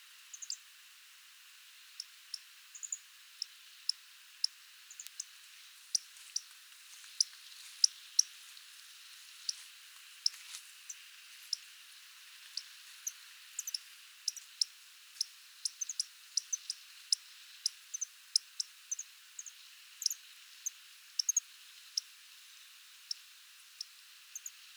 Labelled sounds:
Cream-winged Cinclodes (Cinclodes albiventris)
- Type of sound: call